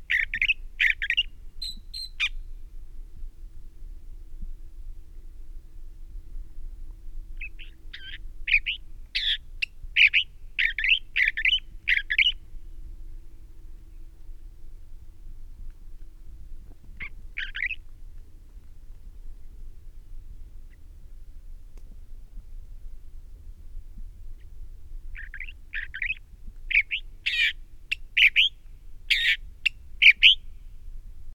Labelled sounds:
California Thrasher (Toxostoma redivivum)
- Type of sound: song